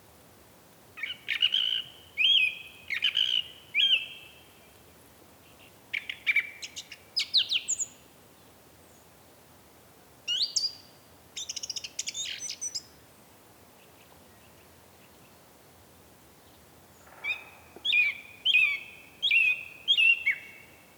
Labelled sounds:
Song Thrush (Turdus philomelos)
- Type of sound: song